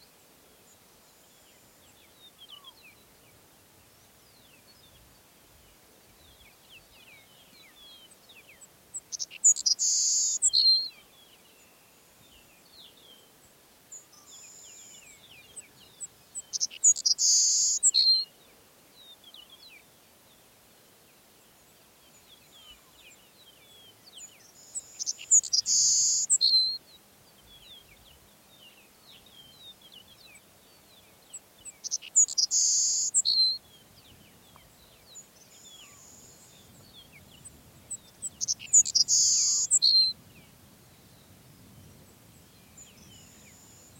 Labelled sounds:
Savannah Sparrow (Passerculus sandwichensis)
- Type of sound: song